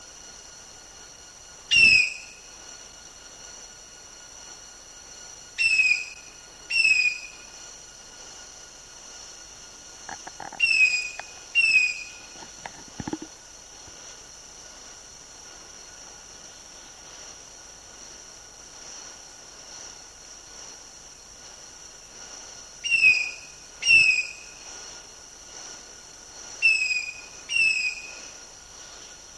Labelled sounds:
Indochinese Green Magpie (Cissa hypoleuca)
- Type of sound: call
- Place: Vu Qang, Ha Tinh Province, Vietnam